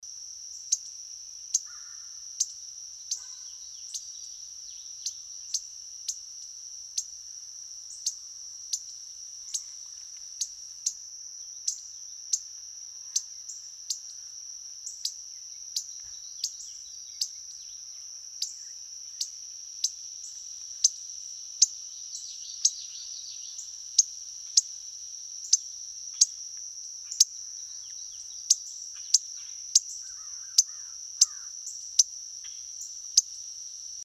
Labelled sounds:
Indigo Bunting (Passerina cyanea)
- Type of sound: call
- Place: Raven Run, Fayette County, Kentucky, United States
- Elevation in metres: 280
- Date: 2016-07-11 10:00
- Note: Editing: High-pass filter, cutoff frequency 1kHz, some amplification Equipment: Olympus WS-822 digital recorder with Wildtronics Mono amplified parabolic microphone